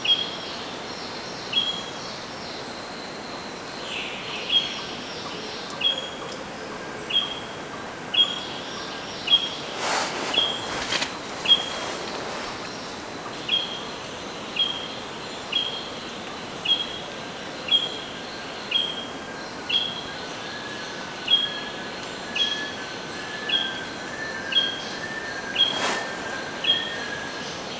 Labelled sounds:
Olive Sunbird (Cyanomitra olivacea)
- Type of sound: call